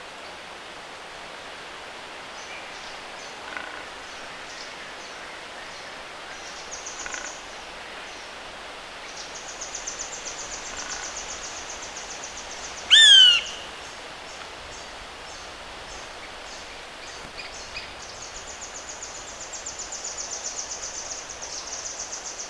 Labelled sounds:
Lesser Yellownape (Picus chlorolophus)
- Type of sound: call